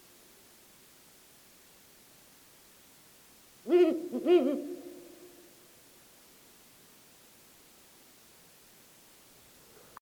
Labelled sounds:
Ural Owl (Strix uralensis)
- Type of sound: song